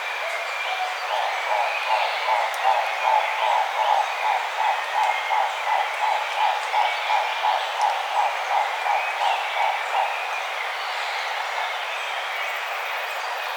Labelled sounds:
Livingstone's Turaco (Tauraco livingstonii)
- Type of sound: song